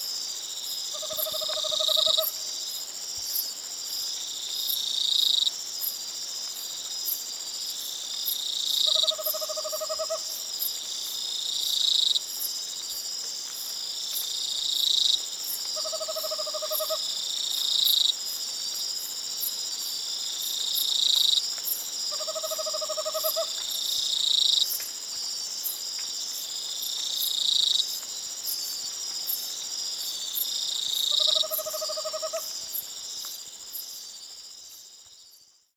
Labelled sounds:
Tropical Screech Owl (Megascops choliba)
- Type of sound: song